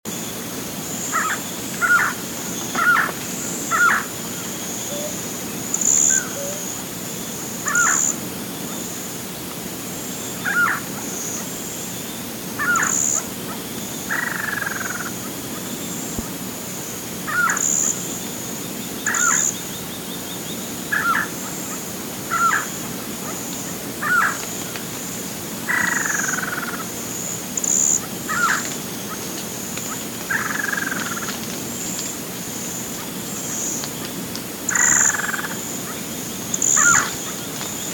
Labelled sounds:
Black-backed Antshrike (Thamnophilus melanonotus)
- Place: PNN Tayrona, sectores Cañaveral y Arrecifes, Colombia
- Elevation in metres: 155
- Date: 1996-01-09